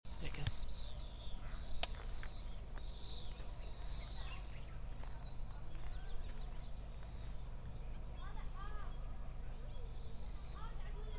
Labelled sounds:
Forbes-Watson's Swift (Apus berliozi)
- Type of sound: flight call
- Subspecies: bensoni
- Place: Wadi Darbat, Dhofar, Oman
- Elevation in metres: 280
- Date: 2015-09-22 15:30
- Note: Typical screams of this species, from small flock c. 100 m above ground. Subspecies attribution based on Grieve & Kirwan (2012). Studies of Socotran birds VII. Forbes-Watson’s Swift Apus berliozi in Arabia—the answer to the mystery of the ‘Dhofar swift’. Bull. Brit. Orn. Cl. 132(3): 194–206